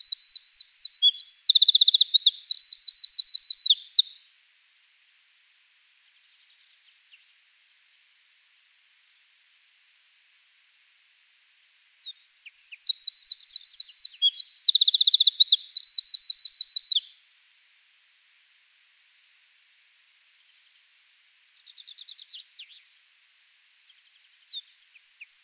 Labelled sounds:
Eurasian Wren (Troglodytes troglodytes)
- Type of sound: song